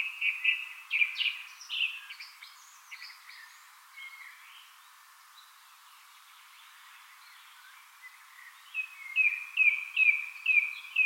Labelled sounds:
Song Thrush (Turdus philomelos)
- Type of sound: song